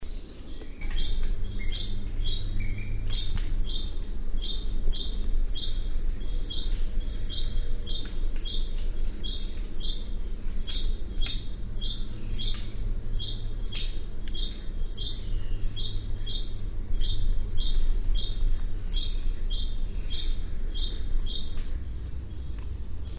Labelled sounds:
Long-tailed Hermit (Phaethornis superciliosus)
- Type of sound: song
- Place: São Gabriel da Cachoeira, Amazonas, Brazil
- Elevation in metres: 70
- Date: 2004-08-05 09:06
- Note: right bank of rio Negro - low forest with dense, thin trees on sandy soil - at same lek as recorded in XC343640 and XC343641